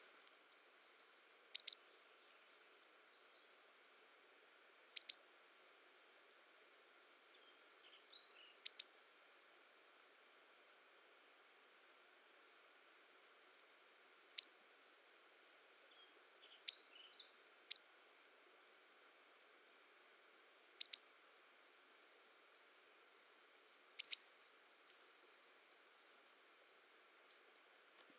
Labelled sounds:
Grey Wagtail (Motacilla cinerea)
- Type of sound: call, flight call
- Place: Road to Teplie Ozera, Irkutsk Oblast, Russian Federation
- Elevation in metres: 480
- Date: 2019-06-20 05:00